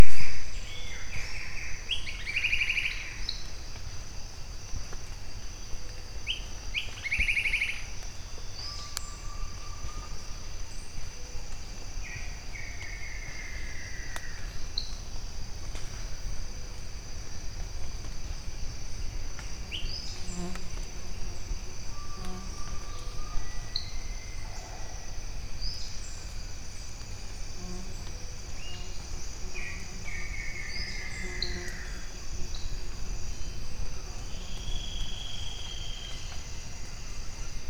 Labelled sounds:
Brown-rumped Foliage-gleaner (Automolus melanopezus)
- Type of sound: song
- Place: CM2, PE, Peru
- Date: 2007-11-29 05:49
- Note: Habitat: Riverine forest. Weather: ?. Perch height: ?m. Distance to observer: 8m. Id-ed by: Voice. Sex of main vocalizer: ?. Number vocalizing: 1